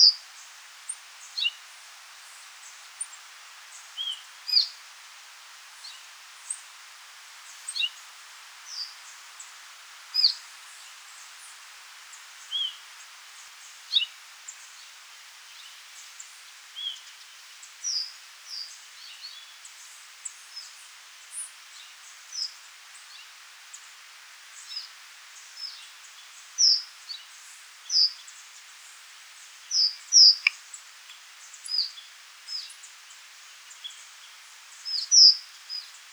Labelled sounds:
Thick-billed Euphonia (Euphonia laniirostris)